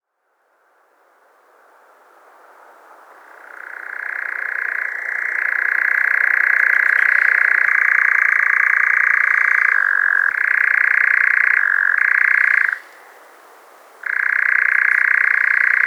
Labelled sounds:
European Nightjar (Caprimulgus europaeus)
- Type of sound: song
- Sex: male
- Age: adult
- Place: Staatsheide, Rozendaal, Netherlands
- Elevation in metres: 60
- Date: 2023-06-14 22:48